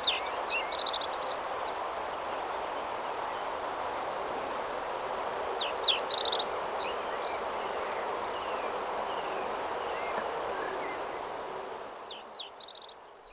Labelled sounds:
Common Reed Bunting (Emberiza schoeniclus)
- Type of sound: song